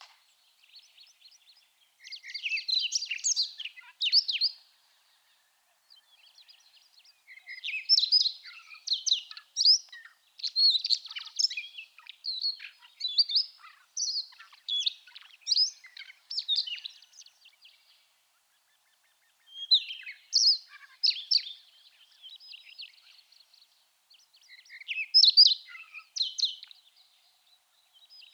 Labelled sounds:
Siberian Rubythroat (Calliope calliope)
- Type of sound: song